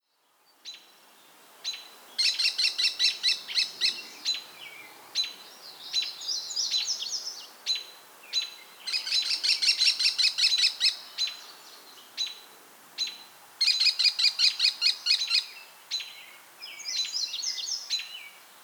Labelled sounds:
American Kestrel (Falco sparverius)
- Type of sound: call
- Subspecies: sparverius
- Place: Nelson Lake Marsh Reserve, Kane County, Illinois, United States
- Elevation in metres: 220
- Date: 2017-06-13 13:00